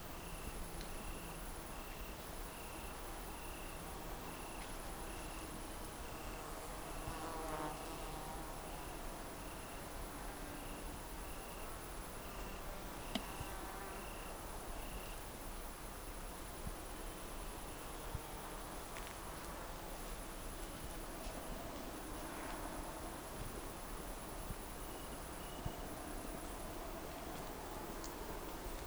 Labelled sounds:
Great Green Bush-cricket (Tettigonia viridissima)
- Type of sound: calling song